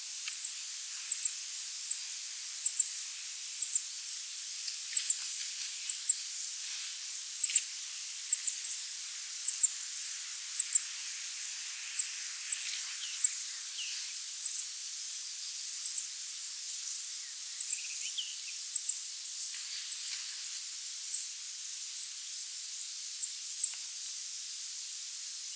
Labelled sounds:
Rock Bunting (Emberiza cia)
- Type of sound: alarm call, call
- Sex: female, male
- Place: Valleraugue, Gard, Occitanie, France
- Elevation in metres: 1400
- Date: 2017-07-14 10:00